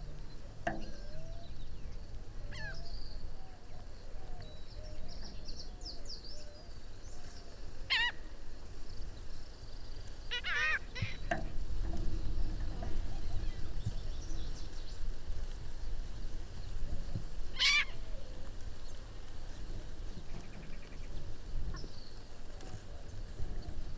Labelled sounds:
Laughing Gull (Leucophaeus atricilla)
- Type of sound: flight call